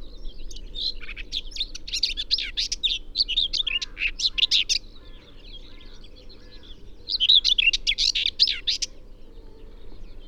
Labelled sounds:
Common Whitethroat (Curruca communis)
- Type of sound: song